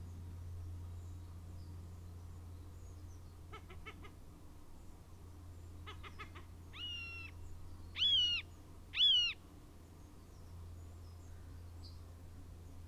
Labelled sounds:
Common Buzzard (Buteo buteo)
- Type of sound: call